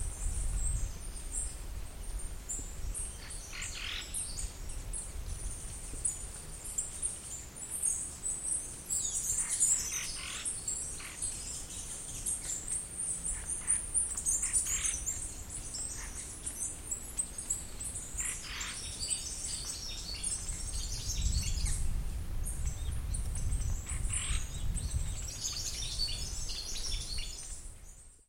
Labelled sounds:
Sooty Thrush (Turdus nigrescens)
- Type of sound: call